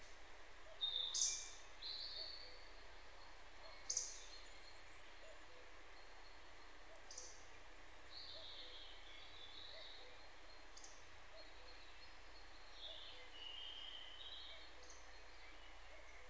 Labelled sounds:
Eurasian Woodcock (Scolopax rusticola)
- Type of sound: song
- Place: Bieszczady Mts., Gmina Cisna, leski, Podkarpackie Voivodeship, Poland
- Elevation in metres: 650
- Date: 2020-04-30 20:45
- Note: mixed forest, automatic record